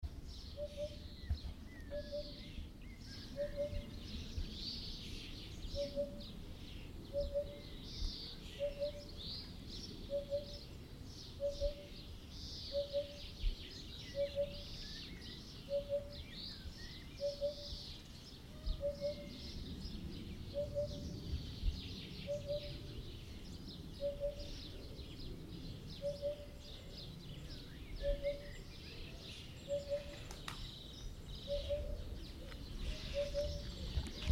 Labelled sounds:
Eurasian Hoopoe (Upupa epops)
- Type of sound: song
- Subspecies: epops
- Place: Boissy-le-Sec, Essonne, Île-de-France, France
- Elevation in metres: 140
- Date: 2017-05-08 09:30
- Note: a bird in the top of a tree near a pond in a village